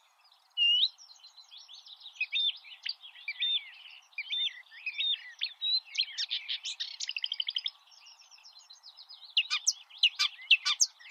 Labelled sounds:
Marsh Warbler (Acrocephalus palustris)
- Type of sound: song